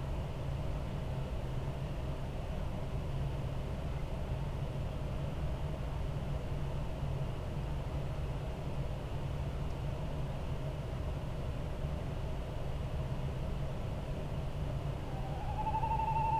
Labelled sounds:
Tawny Owl (Strix aluco)
- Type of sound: call